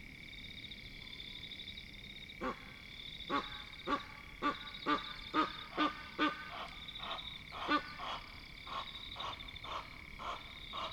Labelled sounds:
Egyptian Goose (Alopochen aegyptiaca)
- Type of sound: call